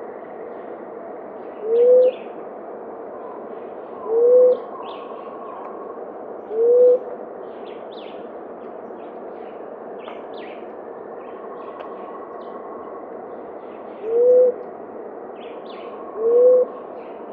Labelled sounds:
Blue-headed Quail-Dove (Starnoenas cyanocephala)
- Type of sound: song